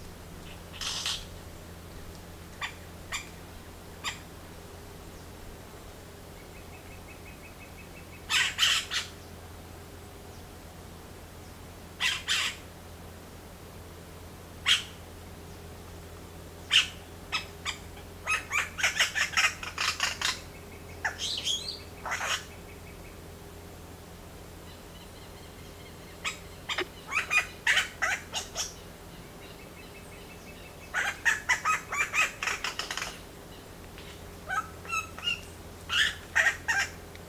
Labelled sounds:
Yellow-rumped Cacique (Cacicus cela)
- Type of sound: song